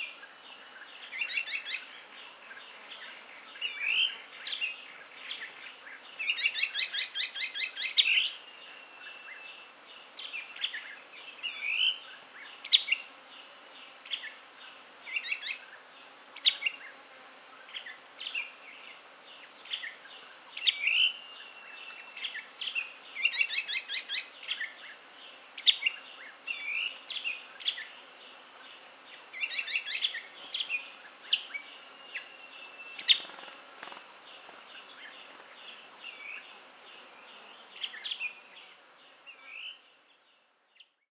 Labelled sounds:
Striated Bulbul (Alcurus striatus)